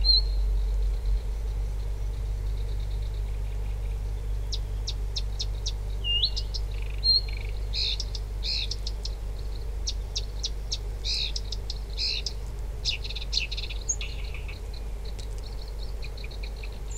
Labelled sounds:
Blyth's Reed Warbler (Acrocephalus dumetorum)